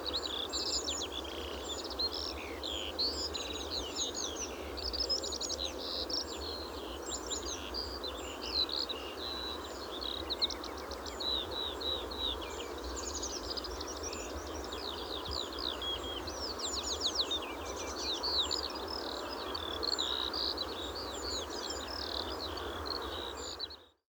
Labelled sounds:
Eurasian Skylark (Alauda arvensis)
- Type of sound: song